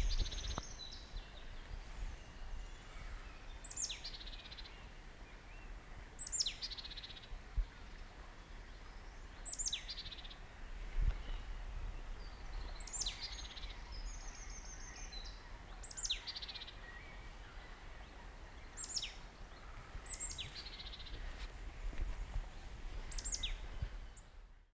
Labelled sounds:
Marsh Tit (Poecile palustris)
- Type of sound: call